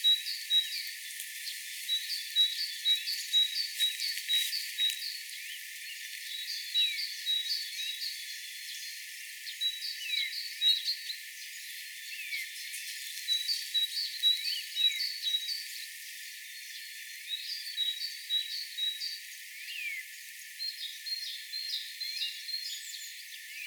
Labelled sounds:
Eurasian Nuthatch (Sitta europaea)
- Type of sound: call